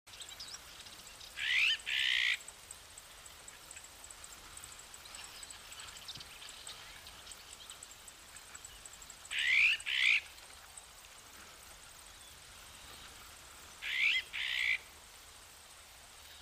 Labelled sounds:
Iberian Magpie (Cyanopica cooki)
- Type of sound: call
- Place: bollullos par del condado, huelva, andalucía, Spain
- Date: 2016-06-25